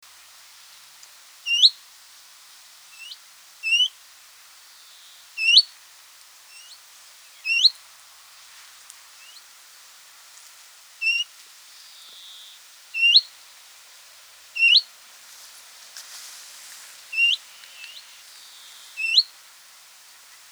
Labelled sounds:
Willow Warbler (Phylloscopus trochilus)
- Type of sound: call
- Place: Świnoujście, Województwo zachodniopomorskie, Poland
- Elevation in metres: 0
- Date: 2018-07-09 11:00